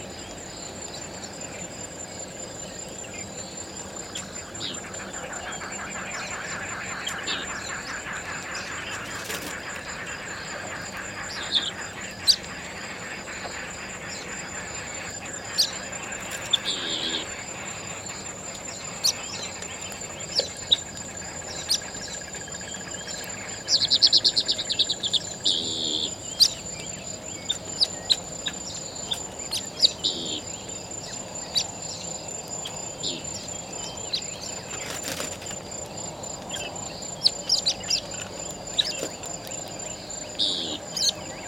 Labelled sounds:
Cut-throat Finch (Amadina fasciata)
- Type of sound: call